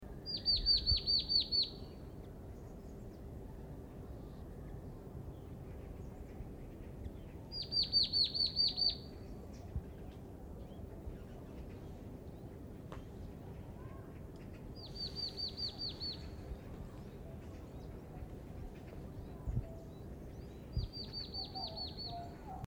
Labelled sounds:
Marsh Tit (Poecile palustris)
- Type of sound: song
- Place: Beijing Botanical Garden, Beijing, Beijing Shi, China
- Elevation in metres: 110
- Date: 2022-01-16 12:30